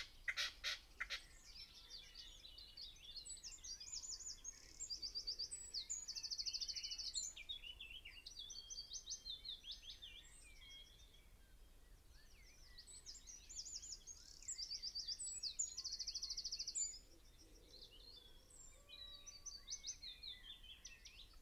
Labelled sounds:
Willow Warbler (Phylloscopus trochilus)
- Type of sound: song